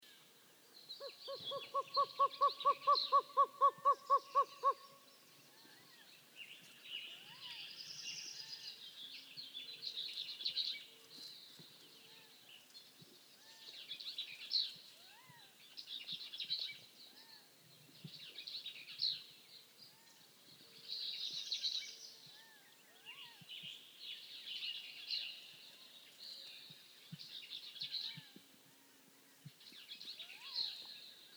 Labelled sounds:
Greater Roadrunner (Geococcyx californianus)
- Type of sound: song
- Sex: female
- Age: adult
- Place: Leslie Canyon National Wildlife Refuge, Cochise County, Arizona, United States
- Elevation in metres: 1400
- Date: 2020-06-01 06:10
- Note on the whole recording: not seen; seemingly from one position; "female song"; different from the one recorded earlier this morning; heard here the evening before making this vocalization; a total of eight songs